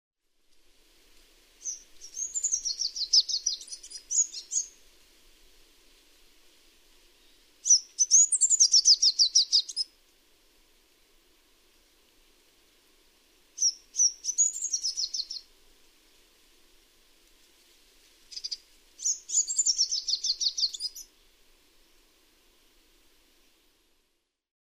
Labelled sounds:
Olive-bellied Sunbird (Cinnyris chloropygius)
- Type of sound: song
- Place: Shai Hills Resource Reserve, Ghana
- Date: 2022-03-10 10:00